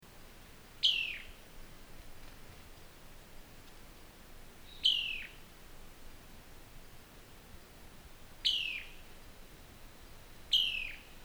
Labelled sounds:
Spot-backed Antshrike (Hypoedaleus guttatus)
- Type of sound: call
- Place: Reserva Ecológica dos Petroleiros, Tinguá, Nova Iguaçu, RJ, Brazil
- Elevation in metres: 165
- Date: 2016-06-09 10:00